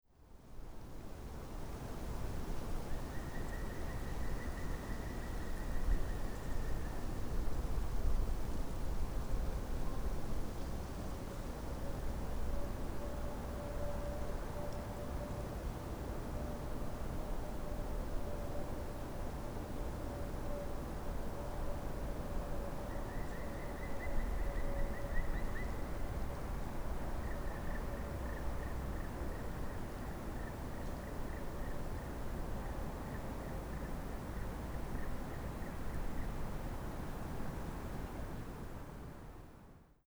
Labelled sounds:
Black Woodpecker (Dryocopus martius)
- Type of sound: flight call, song
- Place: Naturpark Stromberg-Heuchelberg, Baden-Württemberg, Germany
- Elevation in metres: 400
- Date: 2015-12-21